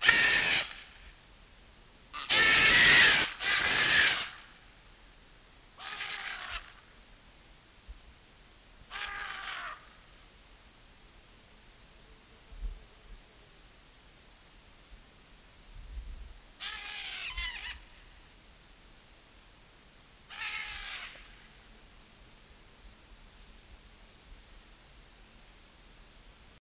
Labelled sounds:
Red-and-green Macaw (Ara chloropterus)
- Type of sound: call